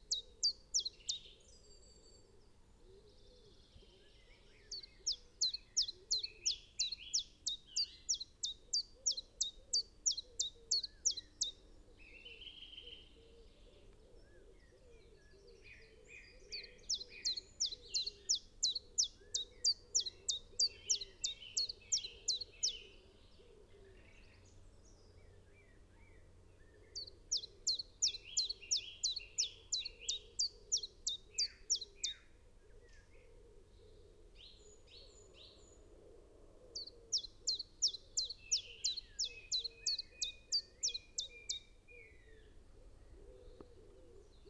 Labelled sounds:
Common Chiffchaff (Phylloscopus collybita)
- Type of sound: song